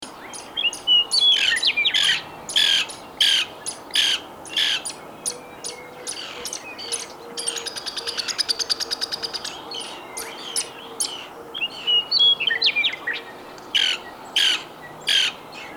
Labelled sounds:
Lewis's Woodpecker (Melanerpes lewis)
- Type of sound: call
- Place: Orchard City, Delta County, Colorado, United States
- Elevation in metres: 1700
- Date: 2015-04-22 08:13
- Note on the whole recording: Two birds calling on this track. Same individuals as on XC361848